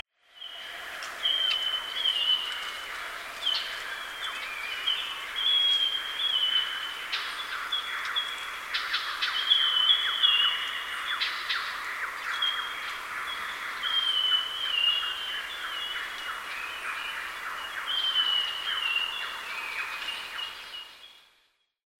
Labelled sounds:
Russet-tailed Thrush (Zoothera heinei)
- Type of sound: song
- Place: Bril Bril, New South Wales, Australia
- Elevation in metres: 380
- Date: 2015-05-25 07:00